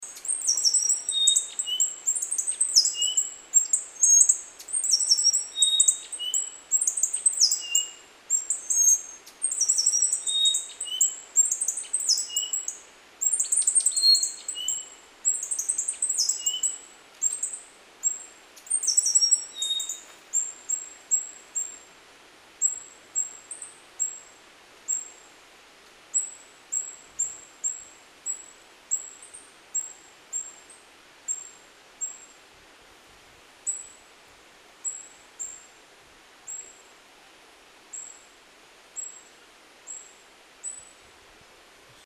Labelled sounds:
White-striped Warbler (Myiothlypis leucophrys)
- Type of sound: call, song
- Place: Posse, Goiás, Brazil
- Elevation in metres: 800
- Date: 2013-08-29 12:00